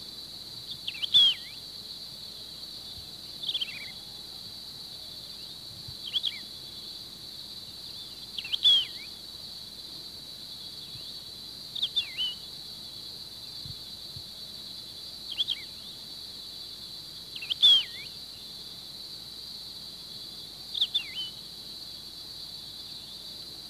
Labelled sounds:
Wedge-tailed Grass Finch (Emberizoides herbicola)
- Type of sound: song